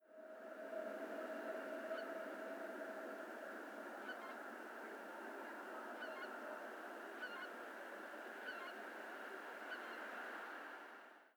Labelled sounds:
Greater White-fronted Goose (Anser albifrons)
- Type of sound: flight call, nocturnal flight call
- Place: Tychy Hetmańska (near Tychy), Tychy, śląskie, Poland
- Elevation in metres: 260
- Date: 2020-10-06 20:38